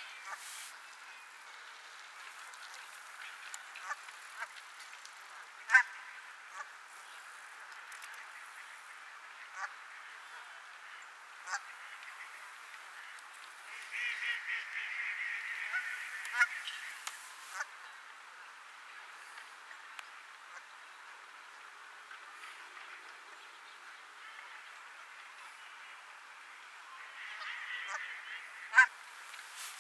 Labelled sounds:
Cackling Goose (Branta hutchinsii)
- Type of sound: call